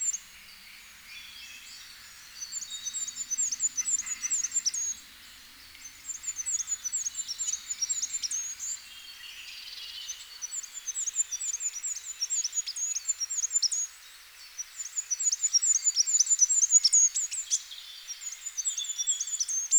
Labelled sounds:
Goldcrest (Regulus regulus)
- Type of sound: song